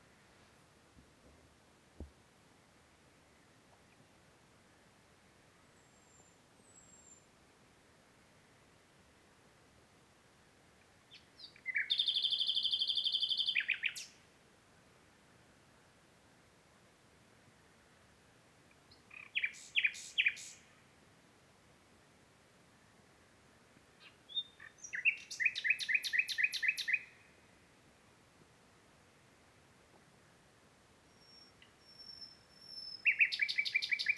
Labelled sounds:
Common Nightingale (Luscinia megarhynchos)
- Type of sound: song
- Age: adult
- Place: Oder-Spree (near Bad Saarow), Brandenburg, Germany
- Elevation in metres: 40
- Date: 2020-05-22 00:47
- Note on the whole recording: Original sound, not modified. Recorded with a plug-in stereo Shure MV88 on an iPhone